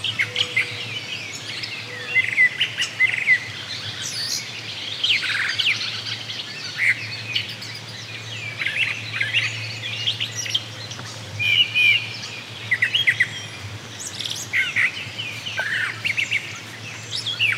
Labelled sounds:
Brown Thrasher (Toxostoma rufum)
- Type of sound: song